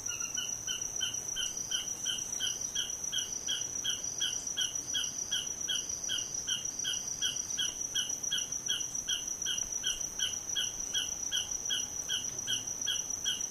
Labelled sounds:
Narino Tapaculo (Scytalopus vicinior)
- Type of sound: song